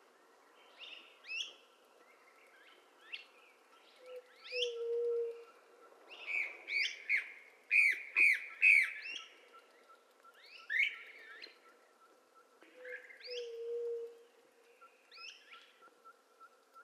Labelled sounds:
White-tipped Dove (Leptotila verreauxi)
- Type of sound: song